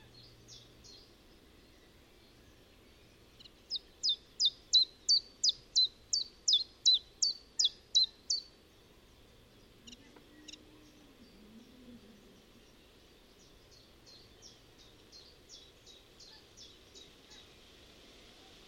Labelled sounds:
Common Chiffchaff (Phylloscopus collybita)